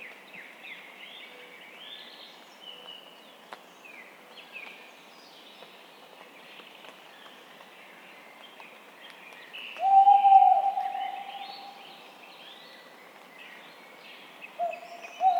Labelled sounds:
Tawny Owl (Strix aluco)
- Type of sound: song